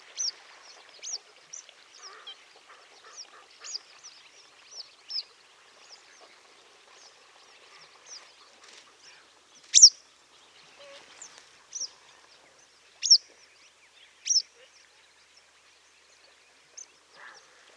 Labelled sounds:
Western Yellow Wagtail (Motacilla flava)
- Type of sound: flight call
- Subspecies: leucocephala
- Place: Durgun, Khovd, Mongolia
- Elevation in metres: 1200
- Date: 2022-09-03 09:00